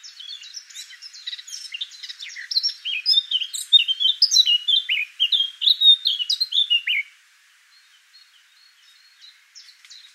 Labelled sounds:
Eurasian Blackcap (Sylvia atricapilla)
- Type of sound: song